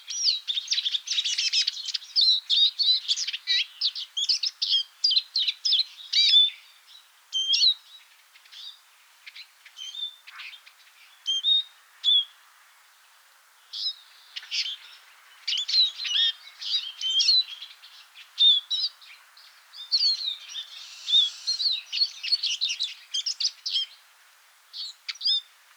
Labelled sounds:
Eurasian Siskin (Spinus spinus)